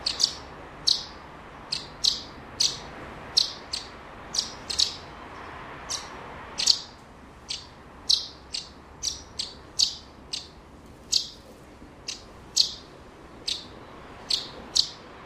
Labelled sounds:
Eurasian Crag Martin (Ptyonoprogne rupestris)
- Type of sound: begging call